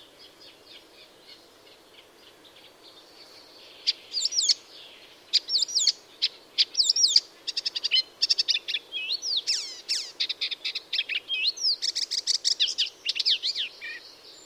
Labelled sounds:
Icterine Warbler (Hippolais icterina)
- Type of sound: song